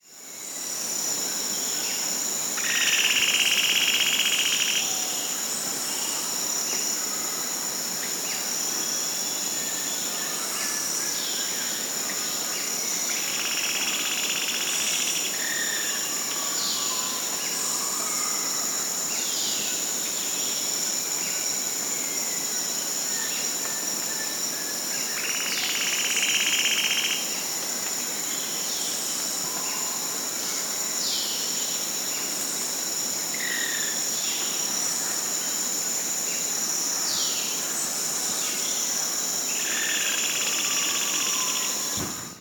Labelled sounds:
Chestnut-belted Gnateater (Conopophaga aurita)
- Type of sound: song
- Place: Porto Alegre camp -- Biological Dynamics of Forest Fragments Project, Brazil
- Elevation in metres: 150
- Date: 2018-07-09 06:42